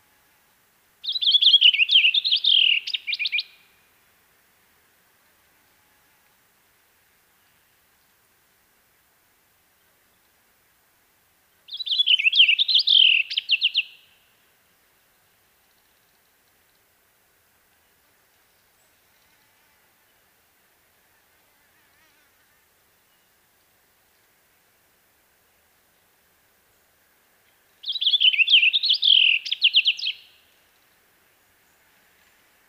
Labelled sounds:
Purple Finch (Haemorhous purpureus)